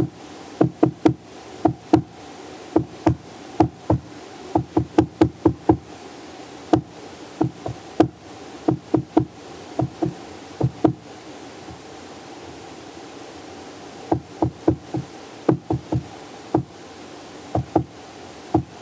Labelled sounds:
Black Woodpecker (Dryocopus martius)
- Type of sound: drumming